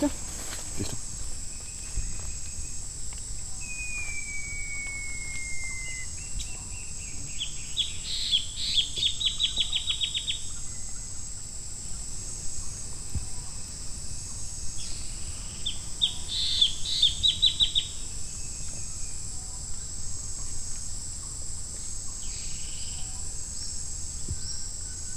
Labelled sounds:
Striated Antbird (Drymophila devillei)
- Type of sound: song
- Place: Peru CICRA, Madre de Dios, PE, Bolivia
- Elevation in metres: 350
- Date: 2006-08-13